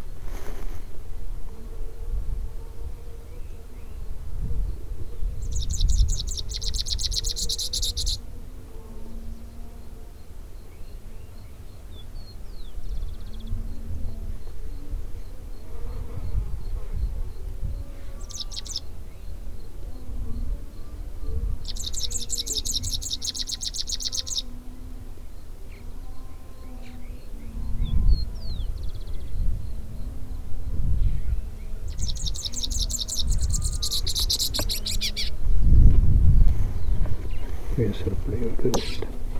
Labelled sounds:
Greater Yellow Finch (Sicalis auriventris)
- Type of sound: song